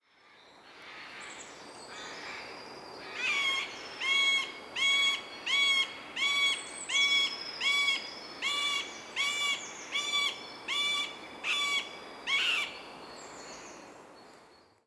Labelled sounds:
Middle Spotted Woodpecker (Dendrocoptes medius)
- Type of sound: song
- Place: ROD Browarnik (near Tychy), Tychy, śląskie, Poland
- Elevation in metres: 260
- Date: 2021-02-18 10:59
- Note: Probably the same bird as XC622418. Mixed forest, ME 66, ZOOM H5